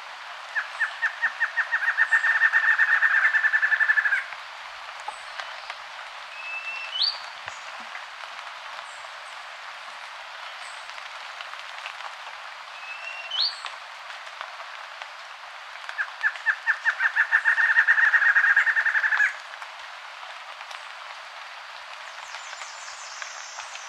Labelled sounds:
Lined Antshrike (Thamnophilus tenuepunctatus)
- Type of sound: song